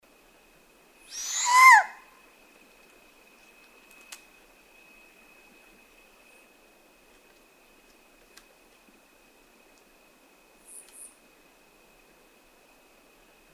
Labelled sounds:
Black-banded Owl (Strix huhula)
- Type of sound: call
- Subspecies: unknown
- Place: Cabañas San Isidro, Cosanga, Napo, Ecuador
- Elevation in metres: 2100
- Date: 2010-10-01 22:00
- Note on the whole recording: the San Isidro mystery owl; these calls from an apparently adult bird hunting for moths at lights around the lodge buildings